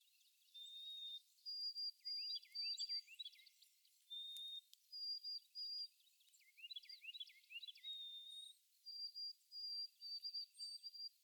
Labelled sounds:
White-throated Sparrow (Zonotrichia albicollis)
- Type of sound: song
- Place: North Carolina (near Raleigh), Wake County, North Carolina, United States
- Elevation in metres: 110
- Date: 2017-04-08 18:00